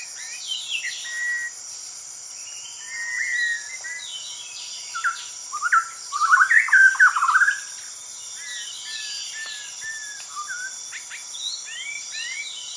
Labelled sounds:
White-crowned Shama (Copsychus stricklandii)
- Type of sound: song